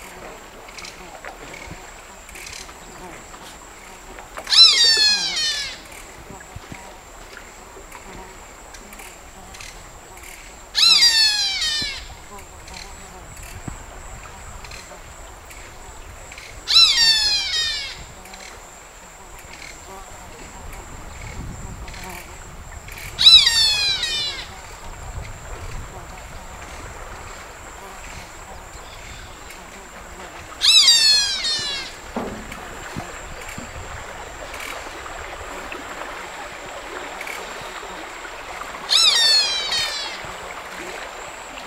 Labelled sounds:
Slender-billed Kite (Helicolestes hamatus)
- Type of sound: call